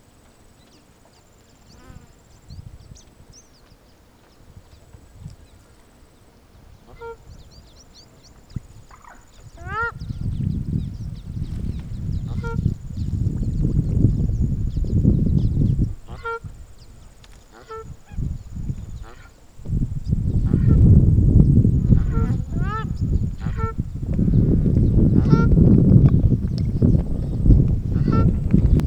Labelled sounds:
South African Shelduck (Tadorna cana)
- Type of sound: call